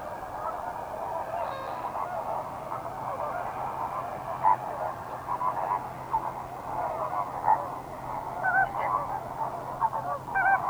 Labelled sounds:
Greater Flamingo (Phoenicopterus roseus)
- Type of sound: call